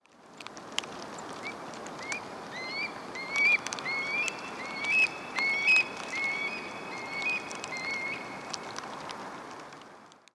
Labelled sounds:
Eurasian Stone-curlew (Burhinus oedicnemus)
- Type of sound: nocturnal flight call
- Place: Tarnos, Landes, Nouvelle-Aquitaine, France
- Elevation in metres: 40
- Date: 2022-04-07 23:30